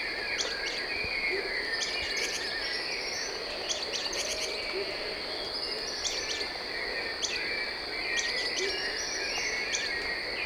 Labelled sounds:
Coopmans's Elaenia (Elaenia brachyptera)
- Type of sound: dawn song